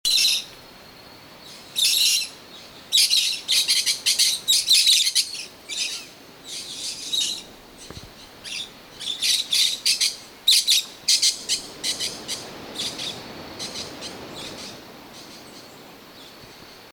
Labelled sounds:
Maroon-bellied Parakeet (Pyrrhura frontalis)
- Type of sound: song
- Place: Rio de Janeiro; Itatiaia National Park, Brazil
- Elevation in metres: 1400
- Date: 2013-03-23 07:30